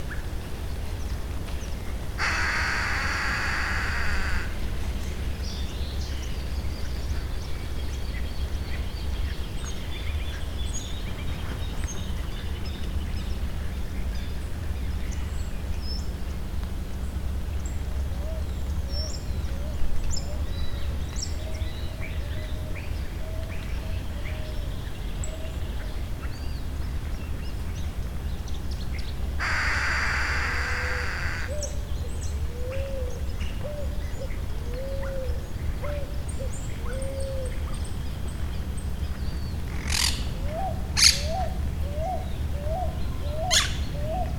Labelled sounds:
Harris's Hawk (Parabuteo unicinctus)
- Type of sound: call
- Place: Soldini, Rosario, Santa Fe, Argentina
- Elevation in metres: 40
- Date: 2022-07-23 09:30
- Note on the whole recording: ID con dudas. Vocalizando en un eucaliptal (Eucalyptus globulus) durante la mañana a aproximadamente 5 metros de altura. Vocalizing in a eucalyptus tree (Eucalyptus globulus) during the morning at approximately 5 meters high